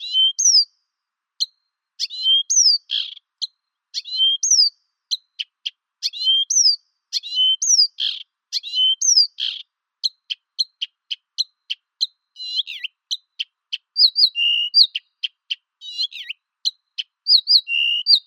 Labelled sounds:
Blyth's Reed Warbler (Acrocephalus dumetorum)
- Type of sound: song